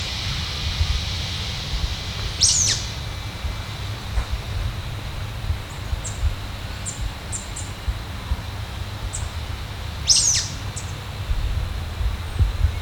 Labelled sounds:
Sulphur-bellied Flycatcher (Myiodynastes luteiventris)
- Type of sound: call
- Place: Parque Nacional Amboro, Santa Cruz, Bolivia
- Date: 2001-11-26 06:55
- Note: two calls. Habitat: Evergreen lowland forest, Terra firme forest. Ref: CR02B257